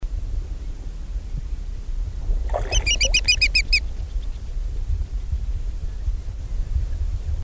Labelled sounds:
Greater Yellowlegs (Tringa melanoleuca)
- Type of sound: call
- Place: Cotopaxi: Laguna de Limpiopungo, Ecuador
- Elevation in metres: 3850
- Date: 2003-11-29 14:30
- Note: Call when flushed. Shallow lake on pumice flat